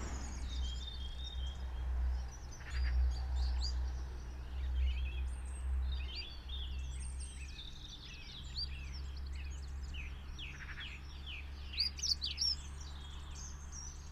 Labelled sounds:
Dunnock (Prunella modularis)
- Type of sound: song